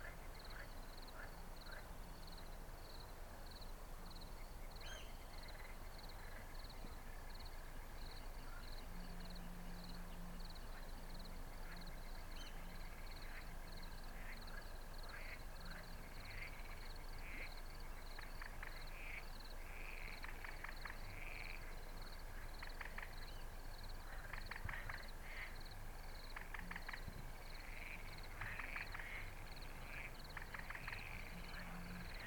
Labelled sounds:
Eurasian Oystercatcher (Haematopus ostralegus)
- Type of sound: flight call